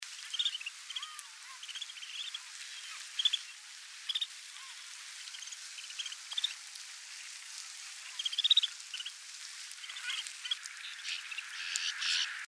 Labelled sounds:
Snow Bunting (Plectrophenax nivalis)
- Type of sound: call
- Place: Gmina Nysa, Powiat nyski, opolskie, Poland
- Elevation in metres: 190
- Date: 2020-02-15 12:00
- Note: Flock of 6 bird